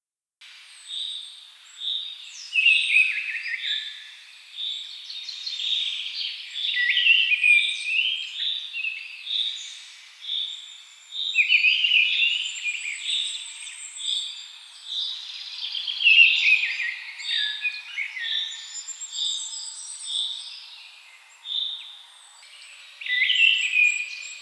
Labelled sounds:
Mistle Thrush (Turdus viscivorus)
- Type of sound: song
- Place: Hagenheimer Wald near Hofstetten, Landsberg /Lech, Oberbayern, Bayern, Germany
- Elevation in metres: 700
- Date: 2016-04-10 08:26
- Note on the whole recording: In 2008 I first heard a Mistle Thrush with „endless“ sequences of a very special düdüdü-motive, very loudly and powerful. Look at my first note in XC187615 and the following recordings from XC349567 to XC349591. In the following years soon this motive was introduced into other Mistle Thrushs songs in this wood, often not as clear as in the songs of the Mistle Thrush I heard first, and since 2012 the long düdüdü-sequences of the first years were over. In 2015 the düdüdü-motive completely seemed to be gone. But in 2016 it was back and to be heard in its old powerful loudlyness in the songs of at least two Mistle Thrushs in the north and south area of the wood. If one of them still is the same individuum as in first time, I can't decide, specially because even in the first years in the course of springtime the long sequences were shortened. I now put 24 recordings into xeno-canto to show the development of this extravagant motive over the time of nine seasons